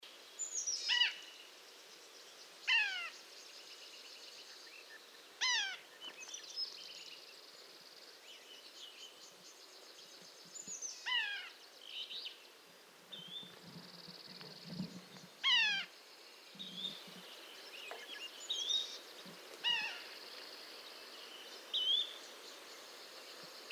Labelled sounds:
Yellow-bellied Sapsucker (Sphyrapicus varius)
- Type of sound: call
- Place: Luyben Mainline Access Road, Liard Highway, British Columbia, Canada
- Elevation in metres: 600
- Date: 2014-06-16 06:40
- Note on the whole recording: Individual No 2 recorded on this road